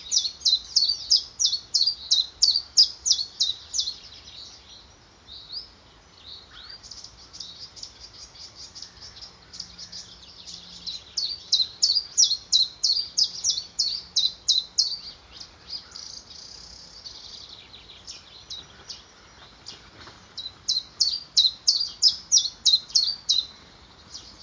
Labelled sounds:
Common Chiffchaff (Phylloscopus collybita)
- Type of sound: song